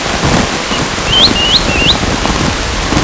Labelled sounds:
Spotted Sandpiper (Actitis macularius)
- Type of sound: call
- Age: adult
- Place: Chalet, Vendée, Amherst, Les Laurentides, Quebec, Canada
- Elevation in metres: 280
- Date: 2022-05-20 20:24
- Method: in the hand
- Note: Fichier wave normaliser -3db Habitat favorable à la nidification, en bordure d'un Lac